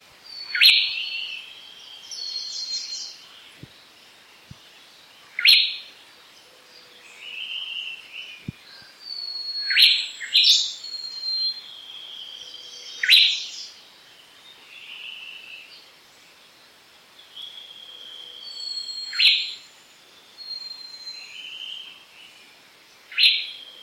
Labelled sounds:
Riverside Wren (Cantorchilus semibadius)
- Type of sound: call
- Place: Wilson Botanical Garden, Las Cruces, Puntaneras, Costa Rica
- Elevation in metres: 1200
- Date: 2014-03-27 06:00